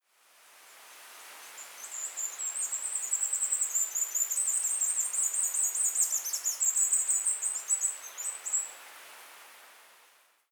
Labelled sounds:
Western Spindalis (Spindalis zena)
- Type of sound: song
- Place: Playa Jibacoa, Santa Cruz del Norte, Artemisa Province, Cuba
- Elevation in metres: 80
- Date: 2022-02-25 17:00